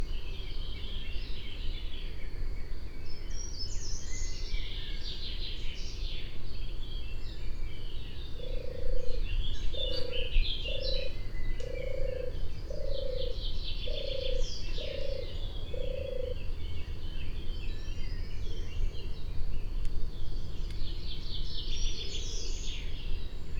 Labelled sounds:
European Turtle Dove (Streptopelia turtur)
- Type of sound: song
- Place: Breisgau-Hochschwarzwald (near Müllheim), Freiburg, Baden-Württemberg, Germany
- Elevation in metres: 280
- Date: 2020-05-21 20:15